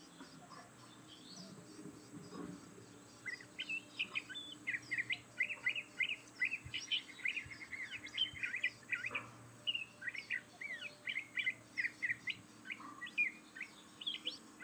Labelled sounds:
Curve-billed Thrasher (Toxostoma curvirostre)
- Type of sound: song